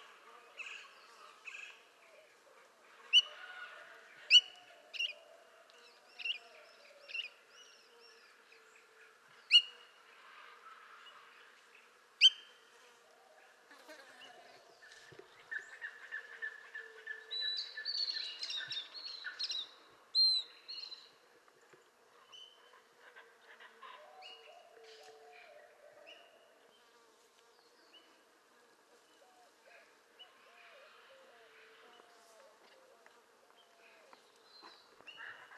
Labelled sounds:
Streak-backed Oriole (Icterus pustulatus)
- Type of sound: call